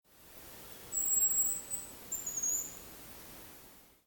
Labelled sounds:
Hazel Grouse (Tetrastes bonasia)
- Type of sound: song
- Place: Uusitalo, Rusko, Southwest Finland, Finland
- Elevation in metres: 80
- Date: 2020-04-08 06:44